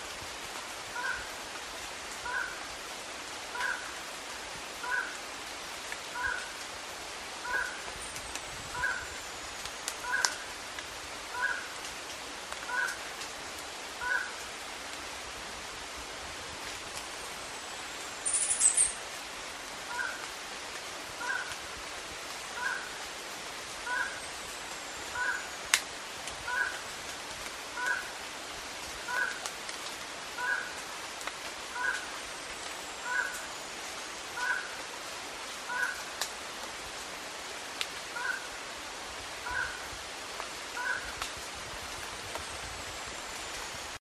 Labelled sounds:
Highland Tinamou (Nothocercus bonapartei)
- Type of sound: song